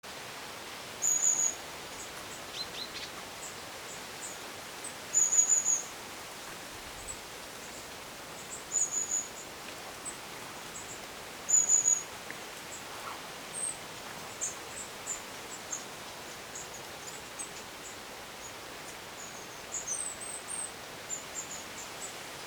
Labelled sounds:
Long-tailed Tit (Aegithalos caudatus)
- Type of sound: call
- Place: Kharabalinskiy rayon, Astrakhanskaya oblast', Russian Federation
- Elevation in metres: -20
- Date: 2016-10-15 06:30